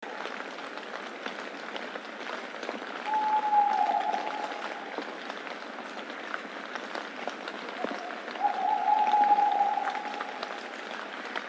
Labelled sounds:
Tawny Owl (Strix aluco)
- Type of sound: call
- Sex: female, male
- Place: Fischach (near Augsburg), Schwaben, Bayern, Germany
- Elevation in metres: 500
- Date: 2016-06-30 04:30
- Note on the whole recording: "at strong rain" -- in mixed forest --sound was trapped .(hab.2b) ...vielen dank an 'katha u. ihren freund max', die meinen recorder vorort brachten!